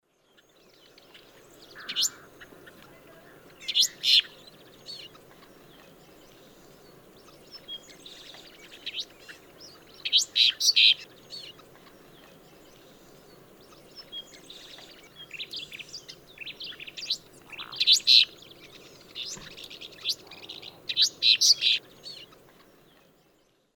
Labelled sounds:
Parrot-billed Seedeater (Sporophila peruviana)
- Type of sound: song
- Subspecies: devronis
- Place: Guayas: "Ecuasal", near Salinas, Santa Elena Peninsula, Ecuador
- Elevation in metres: 10